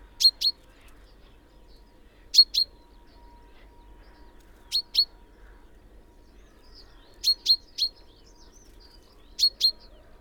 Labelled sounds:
Common Chaffinch (Fringilla coelebs)
- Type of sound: call